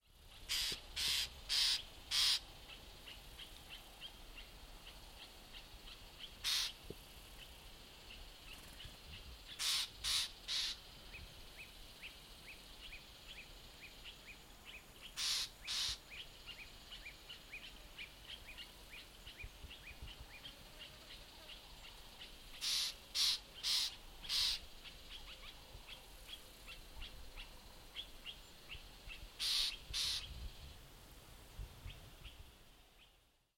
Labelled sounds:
Black-backed Puffback (Dryoscopus cubla)
- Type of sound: call
- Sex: female
- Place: Bushbuckridge (near Sabie Park), Ehlanzeni, Mpumalanga, South Africa
- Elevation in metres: 320
- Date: 2017-03-28 12:00
- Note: Female calling in response to playback from tree in bushveld